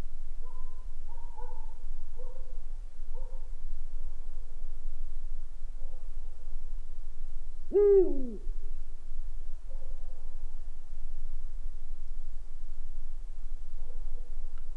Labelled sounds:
Eurasian Eagle-Owl (Bubo bubo)
- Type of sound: song